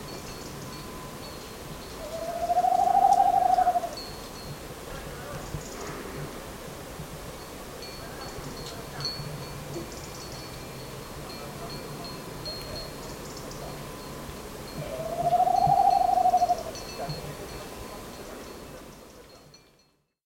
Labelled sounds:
Tawny Owl (Strix aluco)
- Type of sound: song